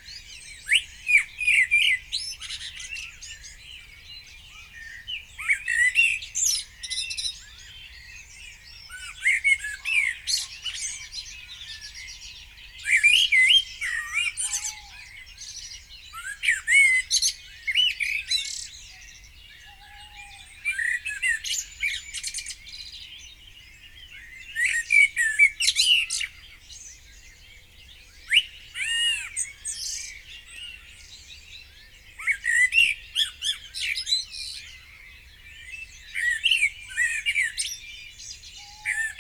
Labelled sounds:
Common Blackbird (Turdus merula)
- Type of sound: song